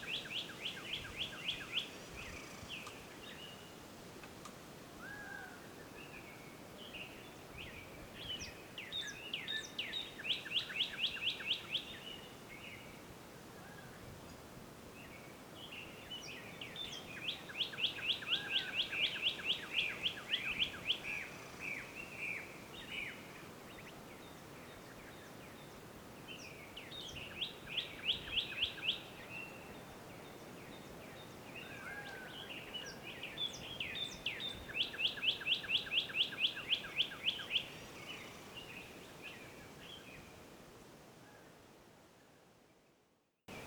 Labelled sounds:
Northern Cardinal (Cardinalis cardinalis)
- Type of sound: song